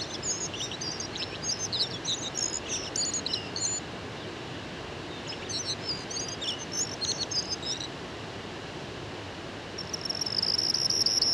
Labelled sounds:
Plumbeous Water Redstart (Phoenicurus fuliginosus)
- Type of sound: song